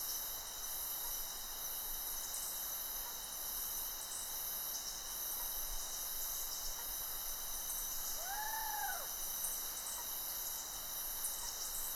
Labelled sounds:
Tawny-browed Owl (Pulsatrix koeniswaldiana)
- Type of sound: call